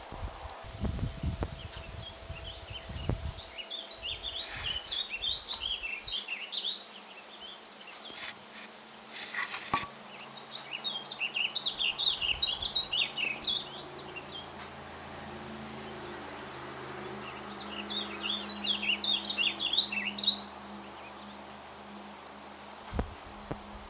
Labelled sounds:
Warbling Vireo (Vireo gilvus)
- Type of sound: song
- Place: Cardova Pass, Huerfano Cty, Colorado, United States
- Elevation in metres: 3400
- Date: 2018-06-21 15:15